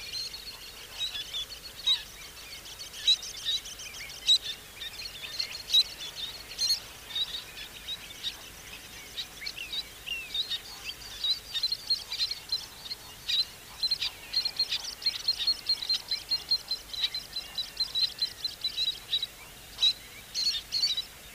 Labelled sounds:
Little Tern (Sternula albifrons)